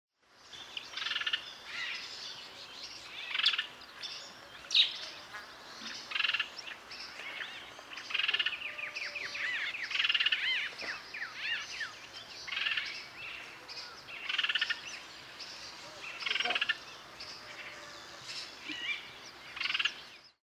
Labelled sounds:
Kenya Sparrow (Passer rufocinctus)
- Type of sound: call
- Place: Oldonyosambu, Arusha, Tanzania
- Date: 2019-10-30 15:00